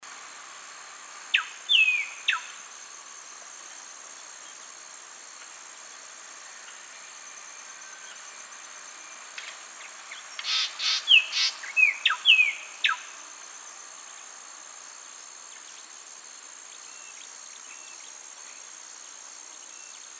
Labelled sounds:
Hair-crested Drongo (Dicrurus hottentottus)
- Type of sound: song
- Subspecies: viridinitens
- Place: North Siberut, Kepulauan Mentawai, West Sumatra, Indonesia
- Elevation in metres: 50
- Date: 2019-08-23 07:45